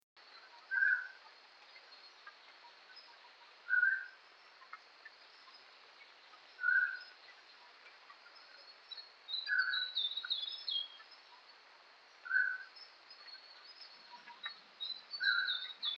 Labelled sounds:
Red-throated Alethe (Chamaetylas poliophrys)
- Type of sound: call
- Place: Nyungwe Forest, Rwanda
- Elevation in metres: 1941
- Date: 2010-11-17 17:00